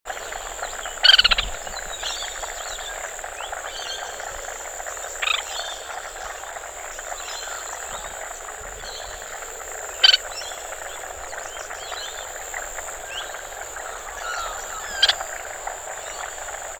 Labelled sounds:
Spotless Crake (Zapornia tabuensis)
- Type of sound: call
- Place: Maleny, Sunshine Coast Regional, Queensland, Australia
- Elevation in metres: 400
- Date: 2017-01-06 07:30
- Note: Short calls. Frogs calling throughout